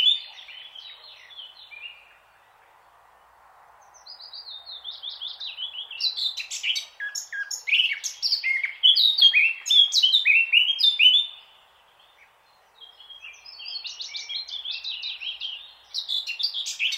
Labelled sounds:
Eurasian Blackcap (Sylvia atricapilla)
- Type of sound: song